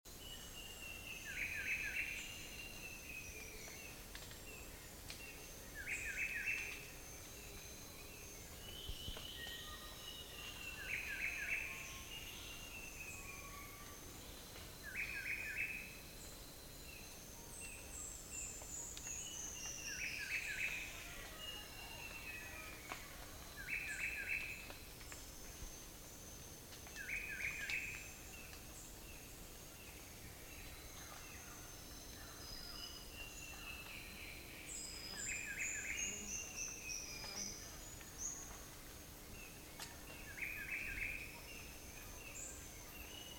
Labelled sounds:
White-breasted Wood Wren (Henicorhina leucosticta)
- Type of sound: song
- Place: PNN Chiribiquete, sararamano, Colombia
- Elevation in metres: 350
- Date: 2000-01-04